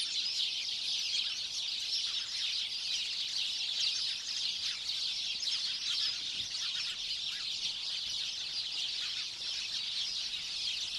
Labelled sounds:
Spanish Sparrow (Passer hispaniolensis)